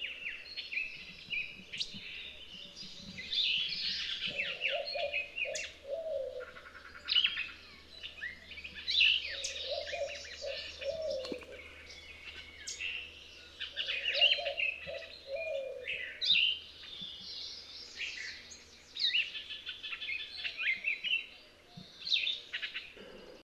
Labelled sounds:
White-winged Dove (Zenaida asiatica)
- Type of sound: song